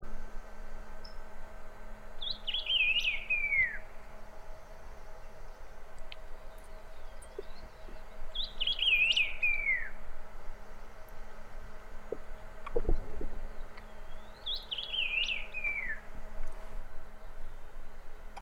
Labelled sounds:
Black-faced Laughingthrush (Trochalopteron affine)
- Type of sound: song
- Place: Wawu Shan (summit), Sichuan, China
- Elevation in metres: 2700
- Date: 2022-07-01 15:30